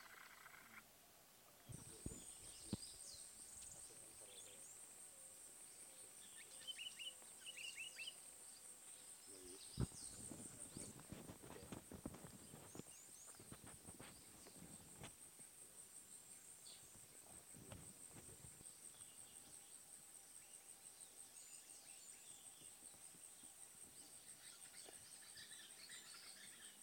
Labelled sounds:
African Paradise Flycatcher (Terpsiphone viridis)
- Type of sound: call, song
- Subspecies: ferreti
- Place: Mole National Park, Ghana
- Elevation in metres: 150
- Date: 2021-11-03 09:30
- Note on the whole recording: Female seen